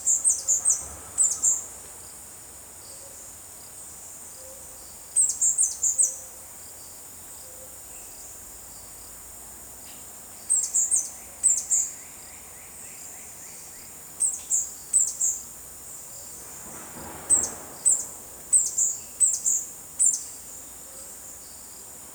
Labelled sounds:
Charming Hummingbird (Polyerata decora)
- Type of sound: song